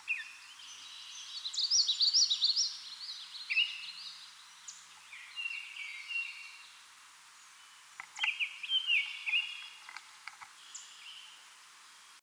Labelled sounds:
Baltimore Oriole (Icterus galbula)
- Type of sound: call